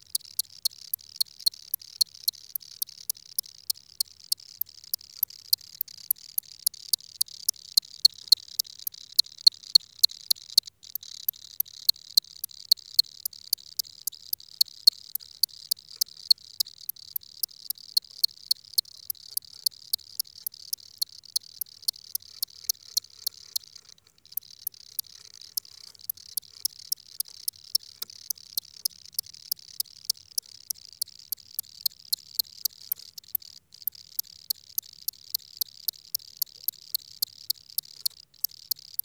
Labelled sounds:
Field Cricket (Gryllus campestris)
- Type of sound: courtship song